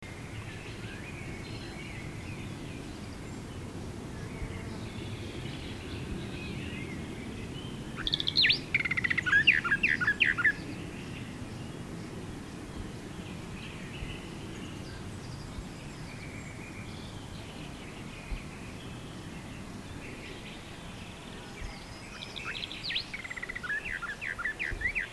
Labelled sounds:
Eastern Orphean Warbler (Curruca crassirostris)
- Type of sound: Sub-song
- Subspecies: crassirostris
- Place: Paklenica, Croatia
- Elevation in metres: 600
- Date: 2011-06-16